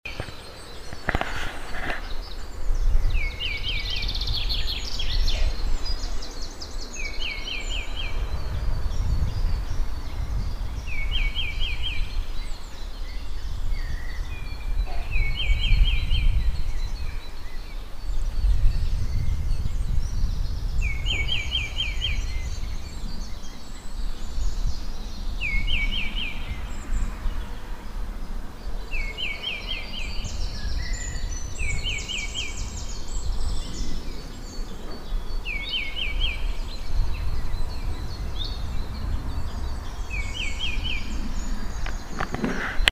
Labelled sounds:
Mistle Thrush (Turdus viscivorus)
- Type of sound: atypical song, song
- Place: Daoulas, Finistère, Bretagne, France
- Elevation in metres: 30
- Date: 2018-04-07 12:00
- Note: very unusual song for a mistle thrush. For more than ten days I hear it, this bird never sang in another way. It seems to have not another type of song. Only this sort of "tiu-tiu-tiu-tiu"